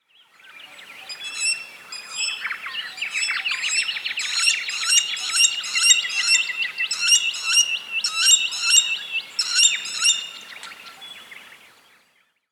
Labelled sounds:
Grey Goshawk (Accipiter novaehollandiae)
- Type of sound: call
- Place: Nombinnie Nature Reserve, New South Wales, Australia
- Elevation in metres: 160
- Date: 2016-09-08 08:00